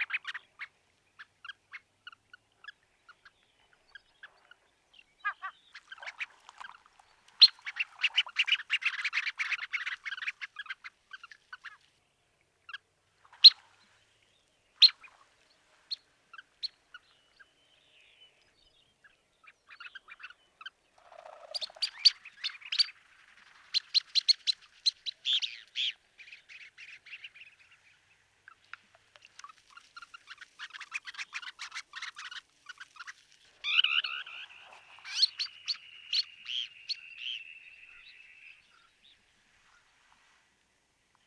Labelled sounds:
Red Phalarope (Phalaropus fulicarius)
- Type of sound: call